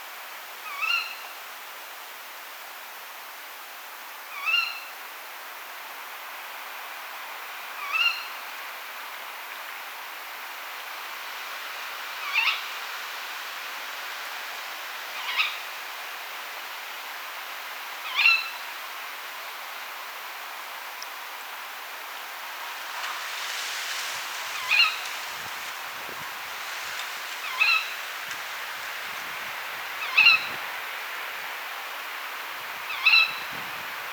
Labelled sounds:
Tawny Owl (Strix aluco)
- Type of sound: call